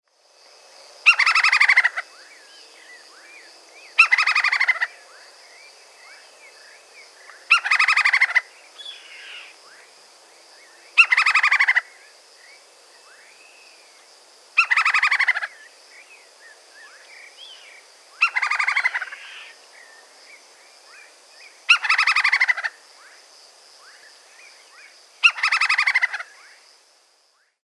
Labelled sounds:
Lineated Woodpecker (Dryocopus lineatus)
- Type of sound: song
- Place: PN Iguazu, Misiones, Argentina
- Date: 1989-11-22